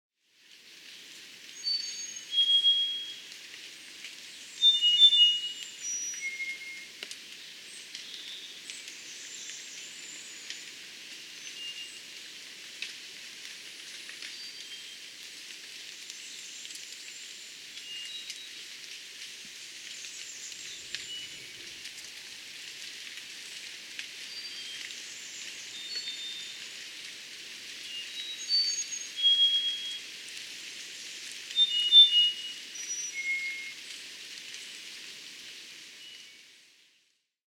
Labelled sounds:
Black-faced Solitaire (Myadestes melanops)
- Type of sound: song
- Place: Cerro Colorado, Panama
- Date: 2015-02-28 8:00